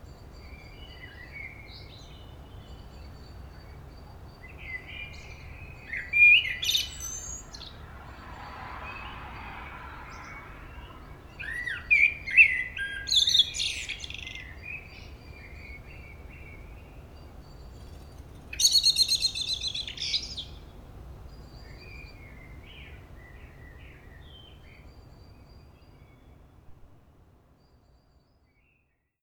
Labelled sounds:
Common Blackbird (Turdus merula)
- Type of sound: song